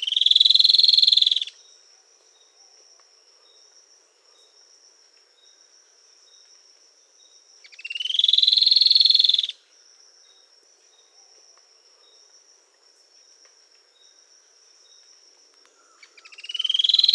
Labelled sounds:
Rufous-tailed Xenops (Microxenops milleri)
- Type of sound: song